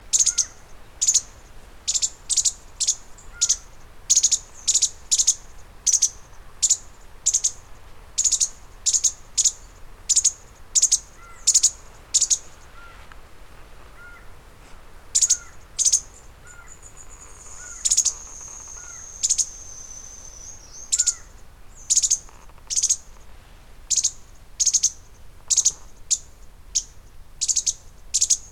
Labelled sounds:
Olive Spinetail (Cranioleuca obsoleta)
- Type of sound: call
- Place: Aparados da Serra, Rio Grande do Sul, Brazil
- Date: 2005-08-06 09:30
- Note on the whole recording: ID certainty 100%. (Archiv. tape 381 side B track 10 seq. B)